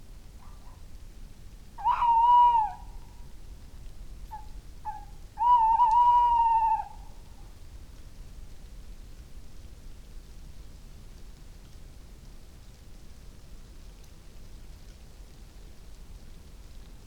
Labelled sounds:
Tawny Owl (Strix aluco)
- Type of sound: call, song
- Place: Ryedale District, near Helperthorpe), North Yorkshire, England, United Kingdom
- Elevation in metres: 70
- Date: 2019-05-20 00:00
- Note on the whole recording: Tawny owl song ... call ... not filtered ... SASS ... background recording ... taken from extended recording ... raining